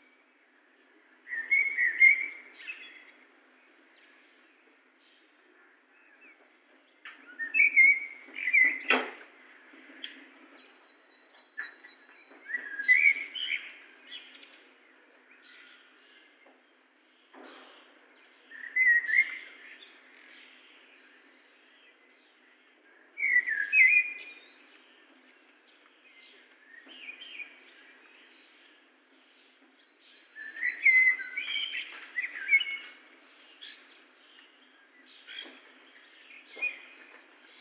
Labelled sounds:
Common Blackbird (Turdus merula)
- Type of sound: song